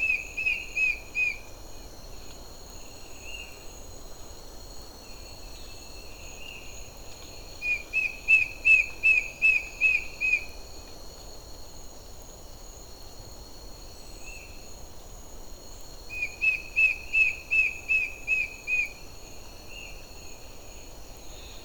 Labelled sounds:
Black-headed Antbird (Percnostola rufifrons)
- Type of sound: song